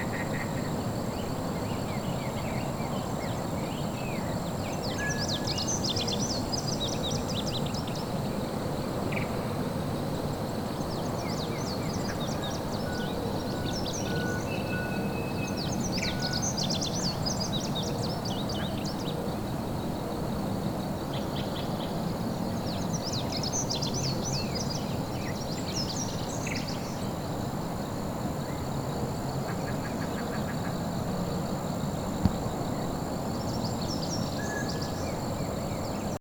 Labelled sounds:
Indigo Bunting (Passerina cyanea)
- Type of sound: song